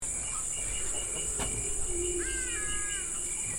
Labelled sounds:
Hadada Ibis (Bostrychia hagedash)
- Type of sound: song
- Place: Lobeke National Park, Gran Savanna, platform, Cameroon
- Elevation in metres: 400
- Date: 2019-03-14 16:30
- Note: Same group as XC492326. Males were foraging on the pastures near the water buffalos